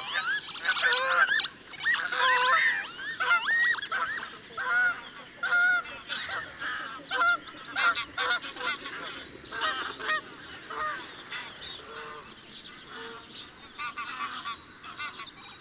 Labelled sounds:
Northern Lapwing (Vanellus vanellus)
- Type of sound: song